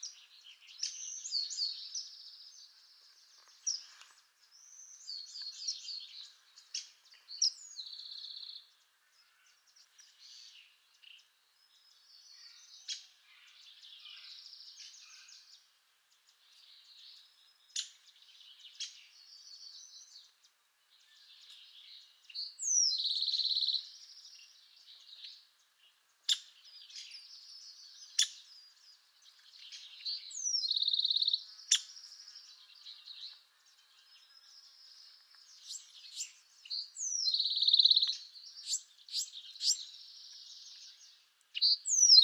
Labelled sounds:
Bewick's Wren (Thryomanes bewickii)